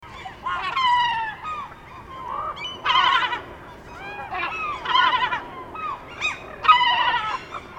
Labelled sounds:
Glaucous Gull (Larus hyperboreus)
- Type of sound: call
- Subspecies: barrovianus
- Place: Nome City Dump, Nome Census Area, Alaska, United States
- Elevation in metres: 50
- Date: 2013-05-25 10:00
- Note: natural vocalizations; 'whinny' calls from a third year bird that was part of a flock of 80 or so